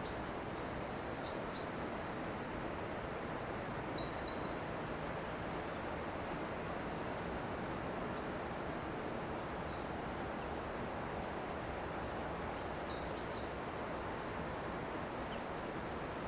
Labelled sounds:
Greenish Warbler (Phylloscopus trochiloides)
- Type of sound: song